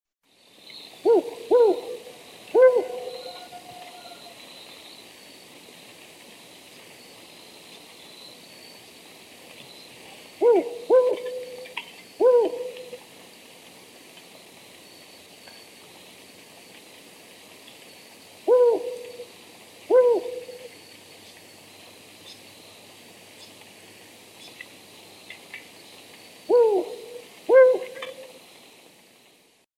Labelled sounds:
Rufous-banded Owl (Strix albitarsis)
- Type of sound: subsong
- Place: Napo: 'Cabañas San Isidro', 1-2 km SW Cosanga, Ecuador
- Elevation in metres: 2100
- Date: 1997-01-10